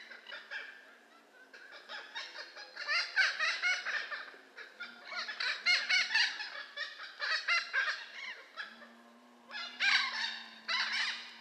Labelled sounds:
Thick-billed Parrot (Rhynchopsitta pachyrhyncha)
- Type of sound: call